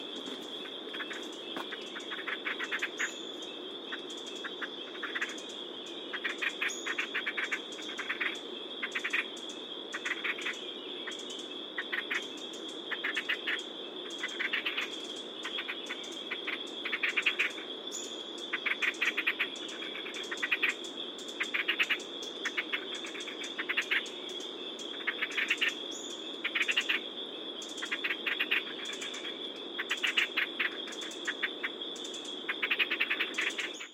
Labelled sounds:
Chestnut-breasted Wren (Cyphorhinus thoracicus)
- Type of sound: call
- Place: Otun Quimbaya, Colombia
- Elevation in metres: 2000
- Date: 2017-01-13 10:00